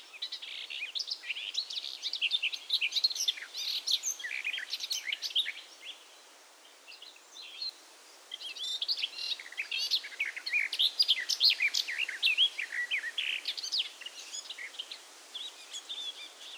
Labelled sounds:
Garden Warbler (Sylvia borin)
- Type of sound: song